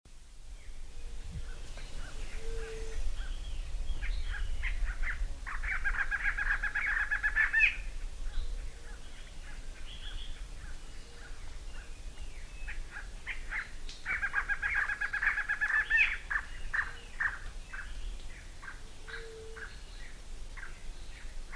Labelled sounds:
Black-crowned Antshrike (Thamnophilus atrinucha)